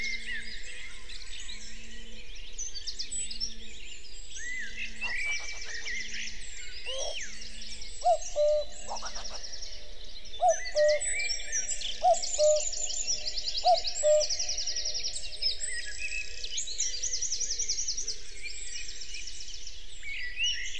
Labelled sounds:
Common Cuckoo (Cuculus canorus)
- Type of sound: call, song
- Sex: male
- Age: adult
- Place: Bishops Wood, near Chipnall, Shropshire/Staffordshire, England, United Kingdom
- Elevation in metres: 140
- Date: 2021-05-06 04:30
- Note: Male calls and typical song